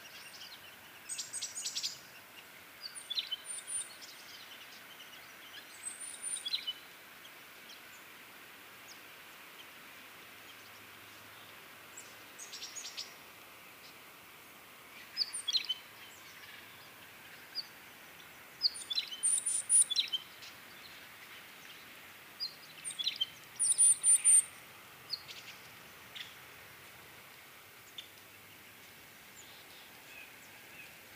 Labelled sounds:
Mountain Chickadee (Poecile gambeli)
- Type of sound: call